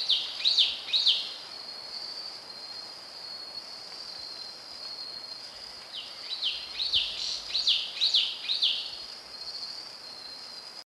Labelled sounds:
Yellow-green Grosbeak (Caryothraustes canadensis)
- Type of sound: dawn song